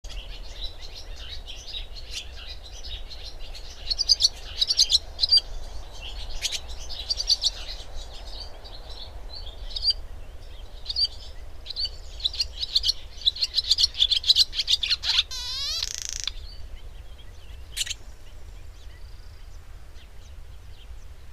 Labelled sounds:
Barn Swallow (Hirundo rustica)
- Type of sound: call, song
- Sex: male
- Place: doñana visitable, sevilla, andalucía, Spain
- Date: 2017-03-20
- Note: Grabado en una casa de marisma semiderrumbada